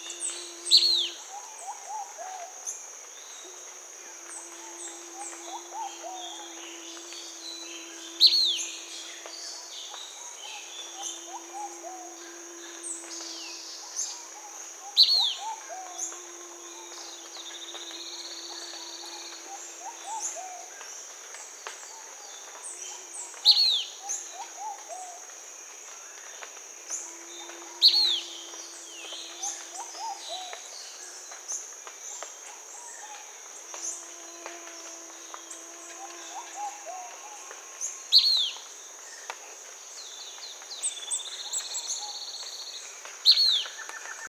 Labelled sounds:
Blackish Pewee (Contopus nigrescens)
- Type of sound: song